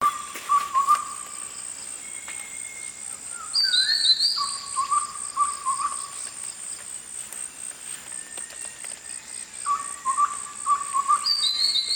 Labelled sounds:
Chestnut-rumped Babbler (Stachyris maculata)
- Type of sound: call
- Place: Lenggor Forest Reserve, Johor, Malaysia
- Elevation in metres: 60
- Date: 2022-06-16 09:00